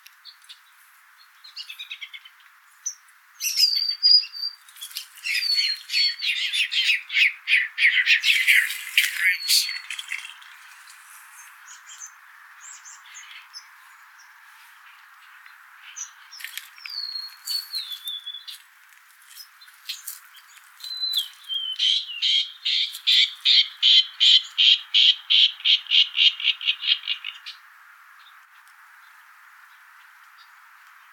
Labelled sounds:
Virginia Rail (Rallus limicola)
- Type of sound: call
- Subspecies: limicola
- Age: adult
- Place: Swan Lake, Victoria, Vancouver Island, BC, Canada
- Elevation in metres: 10
- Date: 2021-11-17 16:00
- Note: Two individuals emerged from separate reedbeds in flooded grasslands and began shoving each other for about 10 seconds. During 5 to 10 seconds after start of this recording, they jumped up and hit each other while both were calling. They did not use their bills for attacking but limited their physical encounter to shoving and hitting their bodies. It did not seem to be an encounter in which they were likely to injure each other. They then moved apart before each retreated into separate reedbeds. During 22 to 28 seconds after the start of this recording, one individual called before both individuals remained silent. This recording was made on the northern edge of Swan Lake, two days after heavy rains flooded the lake's surrounding grasslands. Main trails were still flooded and many bird species moved out of lake areas into surrounding flooded grasslands and forests. At least six Virginia Rails were observed in one hour in the flooded areas, which is a larger number that usually seen